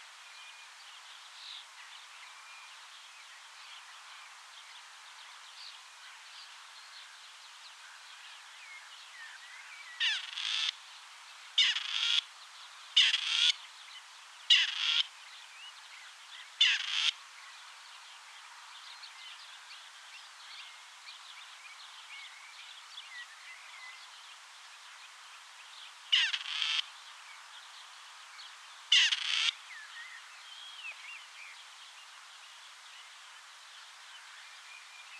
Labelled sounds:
Grey Partridge (Perdix perdix)
- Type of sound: song